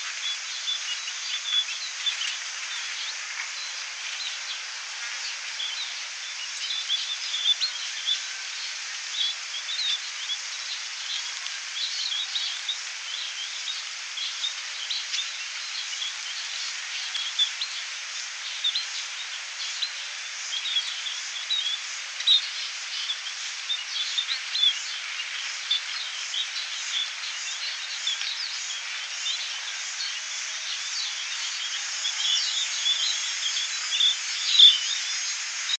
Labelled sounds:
Pale-headed Munia (Lonchura pallida)